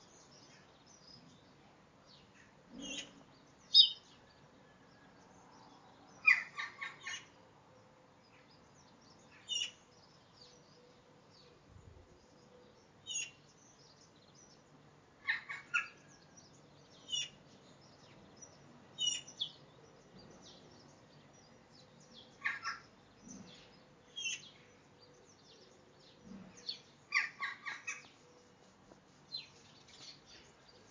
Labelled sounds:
Eurasian Magpie (Pica pica)
- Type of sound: begging call